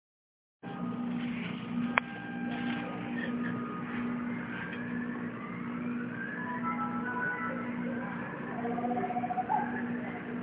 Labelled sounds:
Tropical Screech Owl (Megascops choliba)
- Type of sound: call
- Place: Libertador, Mérida, Venezuela
- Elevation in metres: 1600
- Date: 2015-04-29 18:00